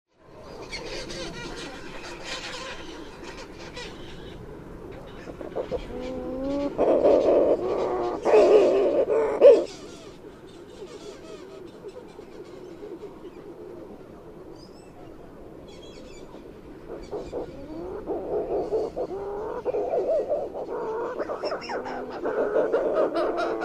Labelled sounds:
Short-tailed Shearwater (Ardenna tenuirostris)
- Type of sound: call
- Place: The Neck Rookery, Bruny, Tasmania, Australia
- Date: 2023-10-30 20:00